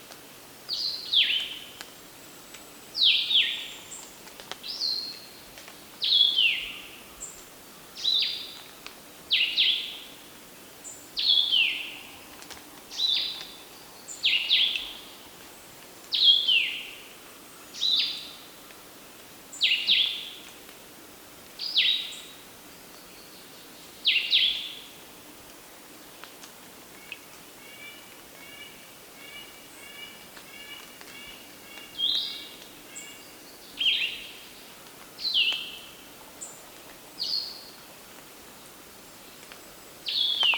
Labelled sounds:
Blue-headed Vireo (Vireo solitarius)